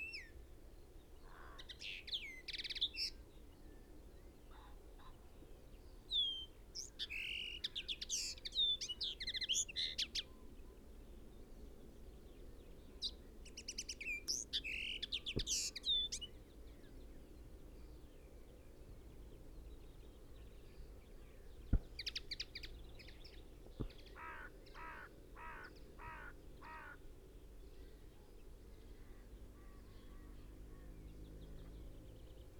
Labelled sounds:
Common Linnet (Linaria cannabina)
- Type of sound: song